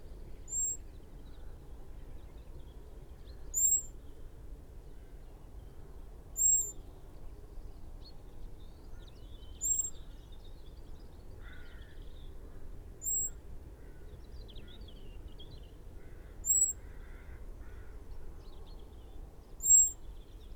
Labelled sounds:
Common Blackbird (Turdus merula)
- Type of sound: call